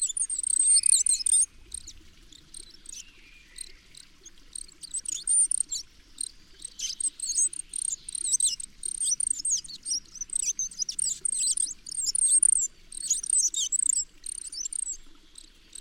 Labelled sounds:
Coal Tit (Periparus ater)
- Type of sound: subsong